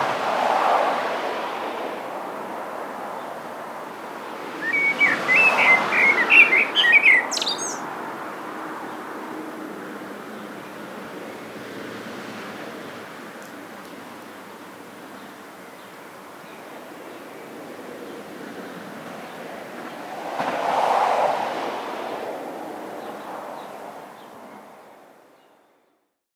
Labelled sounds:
Common Blackbird (Turdus merula)
- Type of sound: song